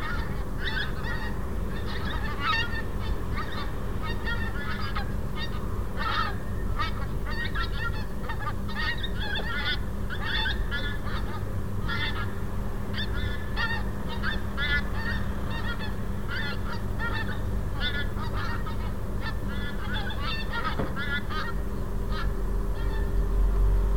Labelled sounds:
Pink-footed Goose (Anser brachyrhynchus)